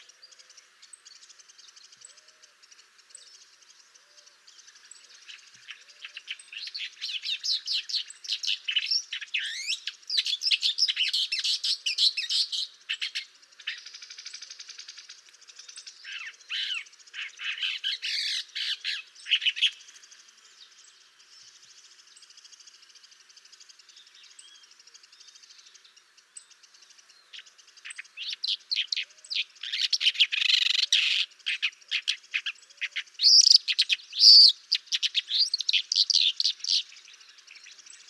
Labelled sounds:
White-banded Mockingbird (Mimus triurus)
- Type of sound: song